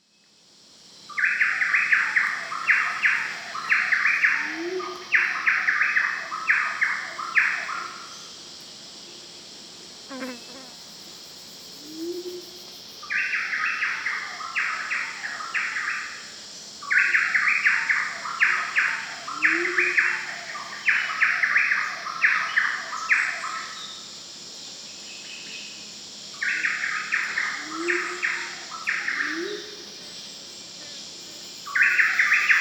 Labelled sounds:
Chowchilla (Orthonyx spaldingii)
- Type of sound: song
- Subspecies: melasmenus
- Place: Mt Lewis, Atherton Tableland, Qld, Australia
- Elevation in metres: 1000
- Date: 2017-01-19 07:00